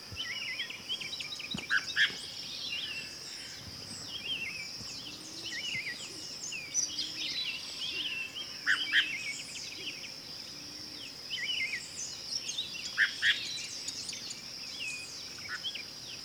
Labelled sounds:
Pale-breasted Thrush (Turdus leucomelas)
- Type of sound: call